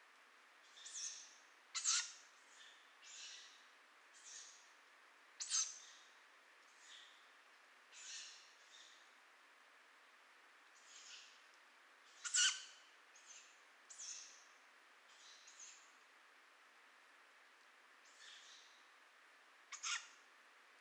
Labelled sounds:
Tawny Owl (Strix aluco)
- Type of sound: begging call